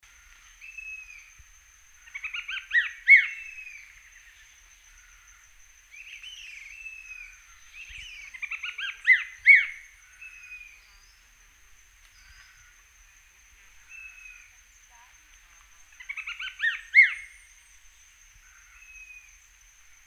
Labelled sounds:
Greyish Mourner (Rhytipterna simplex)
- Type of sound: song
- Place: Estação Ecológica Estadual de Guaxindiba, São Francisco de Itabapoana, Rio de Janeiro, Brazil
- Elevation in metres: 40
- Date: 2016-11-13 09:05